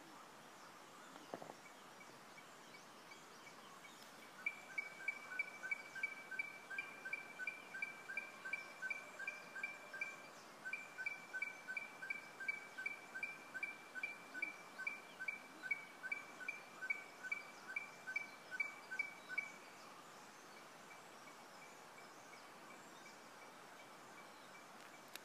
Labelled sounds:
Greater Racket-tailed Drongo (Dicrurus paradiseus)
- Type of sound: call